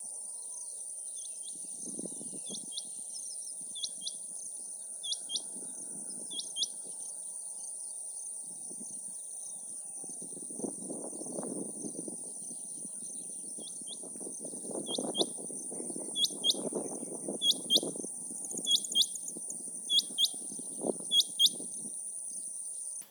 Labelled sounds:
Rain Quail (Coturnix coromandelica)
- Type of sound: song
- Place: Panje, Uran, Raigad, Maharashtra, India
- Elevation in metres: 0
- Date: 2019-09-14 10:00